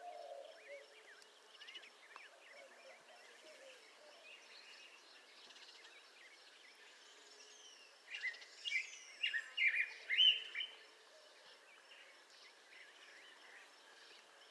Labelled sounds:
Yellow Grosbeak (Pheucticus chrysopeplus)
- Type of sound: song